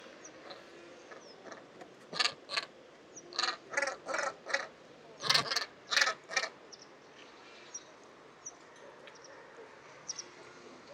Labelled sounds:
Northern Gannet (Morus bassanus)
- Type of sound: call
- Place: Carry-le-Rouet, Bouches-du-Rhône, Provence-Alpes-Côte d'Azur, France
- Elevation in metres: 0
- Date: 2021-05-30 15:00